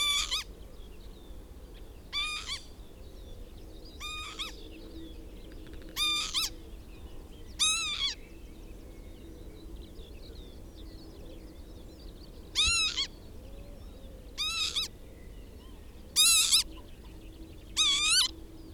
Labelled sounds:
Northern Lapwing (Vanellus vanellus)